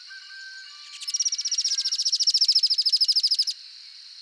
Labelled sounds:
Yellow-winged Tanager (Thraupis abbas)
- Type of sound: call
- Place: Totontepec Villa de Morelos, Totontepec Villa de Morelos, Oaxaca, Mexico
- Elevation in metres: 1800
- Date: 2022-09-05 09:03